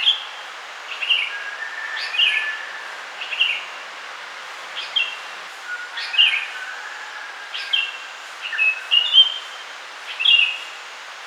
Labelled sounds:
Sooty-headed Bulbul (Pycnonotus aurigaster)
- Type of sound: song